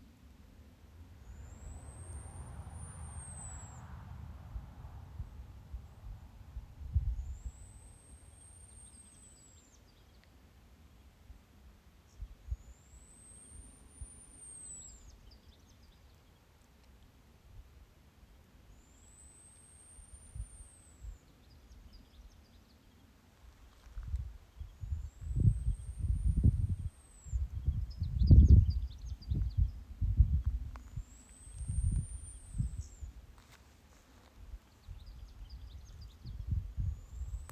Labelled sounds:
Costa's Hummingbird (Calypte costae)